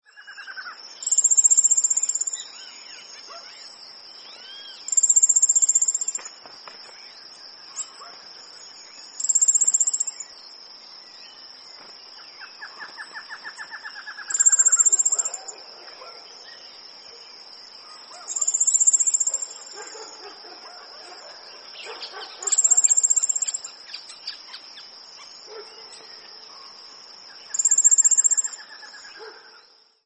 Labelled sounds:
Olivaceous Piculet (Picumnus olivaceus)
- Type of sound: song
- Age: adult
- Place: Memorias del Bosque, Alejandría, Antioquia, Colombia
- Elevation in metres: 1700
- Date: 2020-04-04 07:56